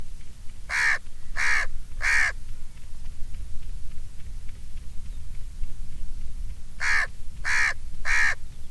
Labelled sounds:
House Crow (Corvus splendens)
- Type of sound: call
- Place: Kot Qaim Khan, Ferozepur, Punjab, India
- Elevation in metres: 200
- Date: 2018-12-28 16:00